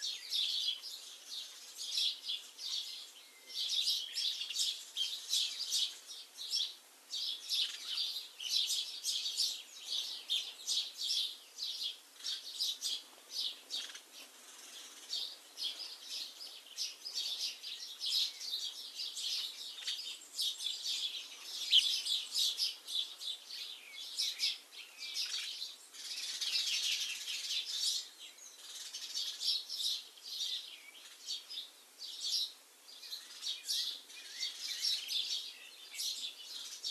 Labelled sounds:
House Sparrow (Passer domesticus)